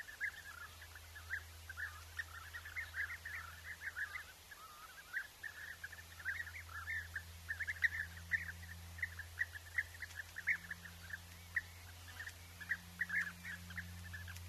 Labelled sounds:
European Bee-eater (Merops apiaster)